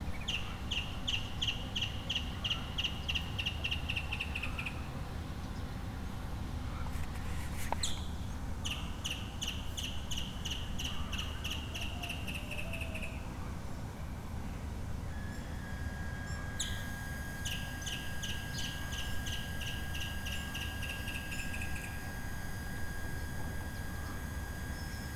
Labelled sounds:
Mangrove Kingfisher (Halcyon senegaloides)
- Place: Dar es Salaam, Kinondoni, Dar es Salam, Tanzania
- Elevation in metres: 10
- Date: 2020-04-26 09:00
- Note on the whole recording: Recorded in a residential area with trees